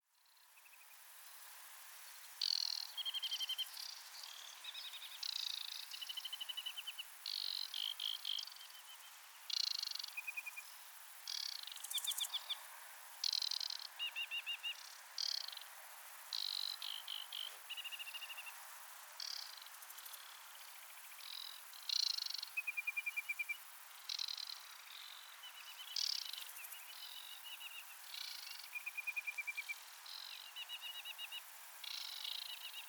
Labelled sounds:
Aquatic Warbler (Acrocephalus paludicola)
- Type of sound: song
- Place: Biebrza, Bagno Ławki (Ławki Swamp), Lower Biebrza Basin, Długa Luka, Poland
- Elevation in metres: 100
- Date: 2021-07-17 10:25
- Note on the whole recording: Ławki marshes, ME 66, Tascam DR-100 MK III. High pass filter 2000 Hz 12 dB